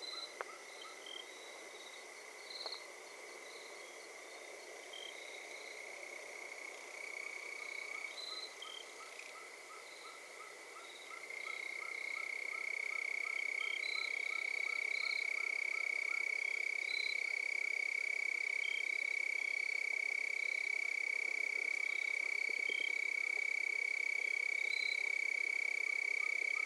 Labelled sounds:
Eastern Screech Owl (Megascops asio)
- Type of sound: song